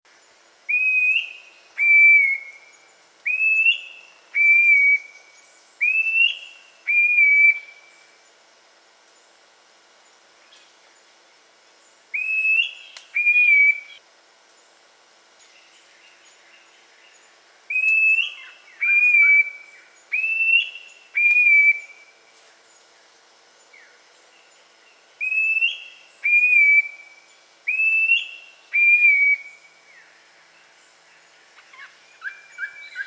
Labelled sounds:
Falcated Wren-Babbler (Ptilocichla falcata)
- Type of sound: song
- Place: Palawan, forest near Sabang, Philippines
- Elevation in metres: 120
- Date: 2010-04-22